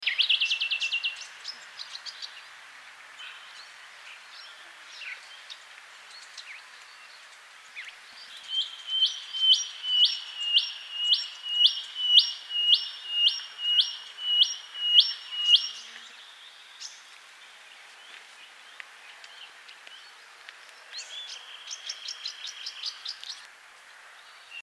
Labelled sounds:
Rufous Whistler (Pachycephala rufiventris)
- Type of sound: song
- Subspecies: rufiventris
- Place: Clunes, Hepburn Shire, Victoria, Australia
- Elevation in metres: 340
- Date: 2015-10-16 11:43